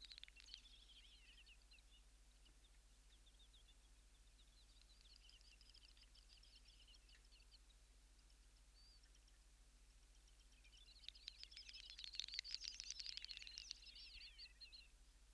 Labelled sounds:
Great Snipe (Gallinago media)